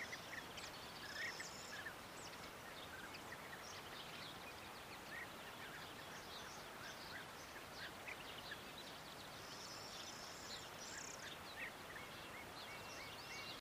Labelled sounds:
European Bee-eater (Merops apiaster)
- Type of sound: flight call